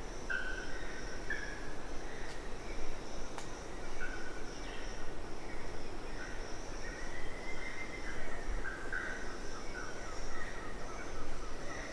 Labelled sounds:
Bare-throated Bellbird (Procnias nudicollis)
- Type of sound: song